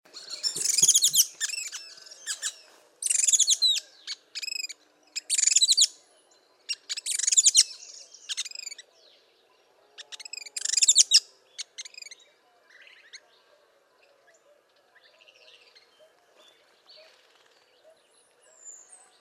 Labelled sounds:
Rose-throated Becard (Pachyramphus aglaiae)
- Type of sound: call
- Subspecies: albiventris
- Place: Arroyo Uvalama, Álamos, Sonora, Mexico
- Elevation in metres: 400
- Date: 2018-05-10 06:19
- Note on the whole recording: involving first a male and female apparent pair by a nest, then later two males by the nest; not sure of full context of this; major periods of excited calling at start, after 3:05 and 7:20 for over a minute, with brief calling regularly throughout and some good classic calls regularly after 10:11